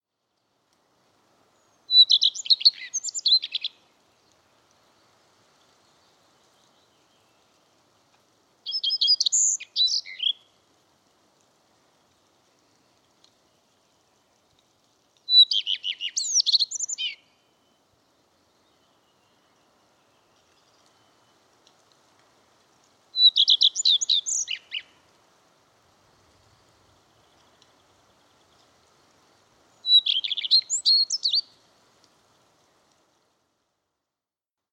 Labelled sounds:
Common Redstart (Phoenicurus phoenicurus)
- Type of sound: song
- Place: Sjulsmyran, Robertsfors Municipality, Västerbottens län, Sweden
- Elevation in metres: 70
- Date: 2020-05-12 07:00